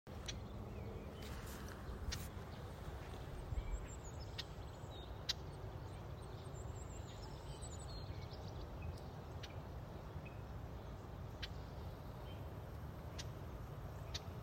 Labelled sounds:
Marsh Wren (Cistothorus palustris)
- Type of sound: call
- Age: adult
- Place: Isla Vista, Santa Barbara County, California, United States
- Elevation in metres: 0
- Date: 2020-03-18 10:30
- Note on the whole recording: No alterations to recording. Bird was low to ground in Atriplex adjacent to estuary